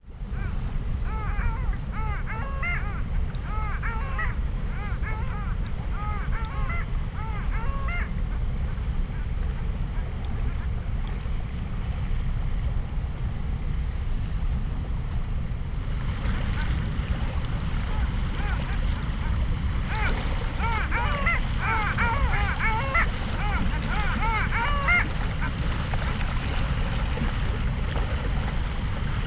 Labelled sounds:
Long-tailed Duck (Clangula hyemalis)
- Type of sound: call
- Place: Tommy Thompson Park, Toronto, Canada
- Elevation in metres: 80
- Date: 2021-01-25 16:00